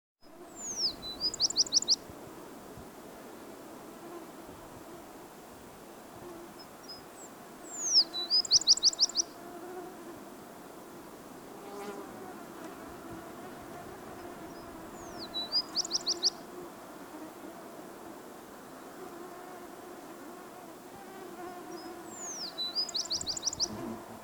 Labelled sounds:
American Tree Sparrow (Spizelloides arborea)
- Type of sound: song
- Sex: male
- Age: adult
- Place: Stikine Region (near Atlin), Stikine Region, British Columbia, Canada
- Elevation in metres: 1000
- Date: 1994-07-01 13:30
- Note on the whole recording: Sennheiser Stereo Microphones, Marantz Cassette Recorder